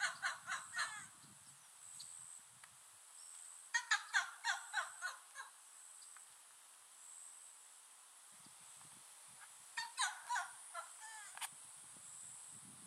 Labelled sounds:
Red-throated Caracara (Ibycter americanus)
- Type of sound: song